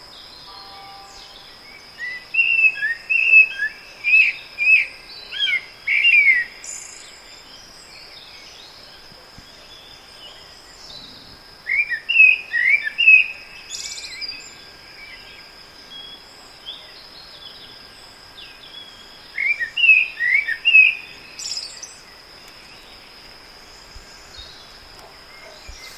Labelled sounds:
Common Blackbird (Turdus merula)
- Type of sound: song